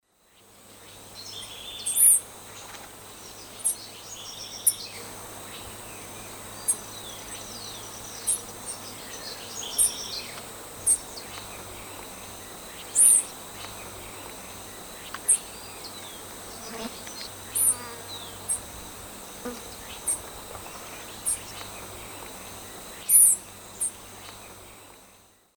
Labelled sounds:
Black-capped Sparrow (Arremon abeillei)
- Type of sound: call
- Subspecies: nigriceps
- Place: Zamora-Chinchipe: S of Palanda, Ecuador
- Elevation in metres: 1200